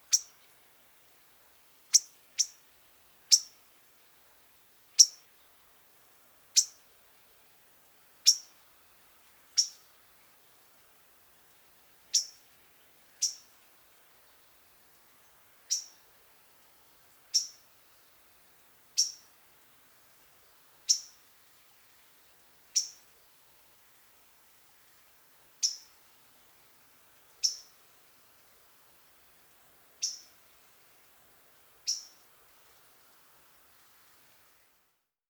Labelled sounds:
Northern Waterthrush (Parkesia noveboracensis)
- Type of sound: call